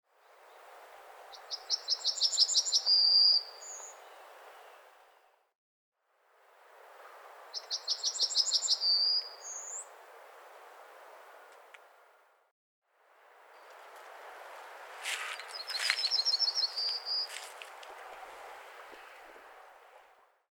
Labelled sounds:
Yellowhammer (Emberiza citrinella)
- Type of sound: song
- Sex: male
- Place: Gmina Dzierzgowo (near Zawady), mławski, mazowieckie, Poland
- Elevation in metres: 180
- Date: 2016-03-17 09:00
- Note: The same male. Three types of completion